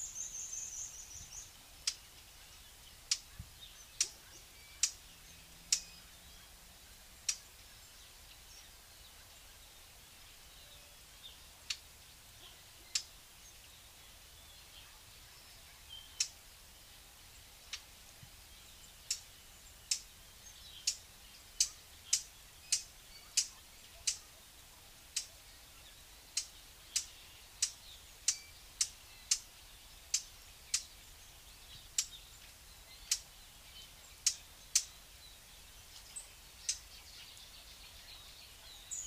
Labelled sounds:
Eurasian Blackcap (Sylvia atricapilla)
- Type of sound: call